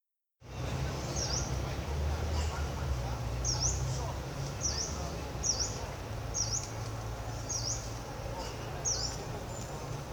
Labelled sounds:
Yellow-browed Warbler (Phylloscopus inornatus)
- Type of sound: call
- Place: Facultat de Biociències, Universitat Autònoma de Barcelona, Cerdanyola del Vallès, Spain
- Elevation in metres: 120
- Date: 2014-10-20 15:30